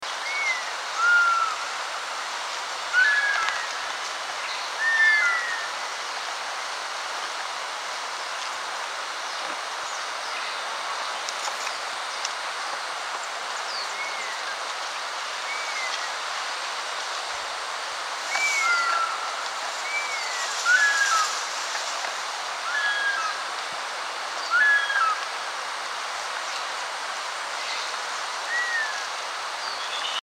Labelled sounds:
Philippine Eagle (Pithecophaga jefferyi)
- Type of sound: call
- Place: Mount Kitanglad, Mindanao, Philippines
- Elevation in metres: 1500
- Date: 2010-04-16
- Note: Calls of two birds, an adult and a fully-fledged immature. The adult was calling to the imm just prior to flying in to feed it with a large squirrel (Ratufa, I think)